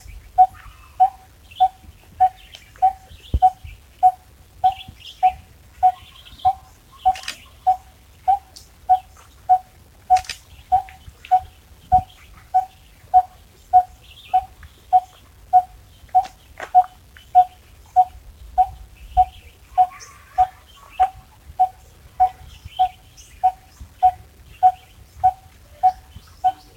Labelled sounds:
Coppersmith Barbet (Psilopogon haemacephalus)
- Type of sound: song
- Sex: male
- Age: adult
- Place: Nallambakkam, Kanchipuram, Tamil Nadu, India
- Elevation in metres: 50
- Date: 2021-01-24 10:00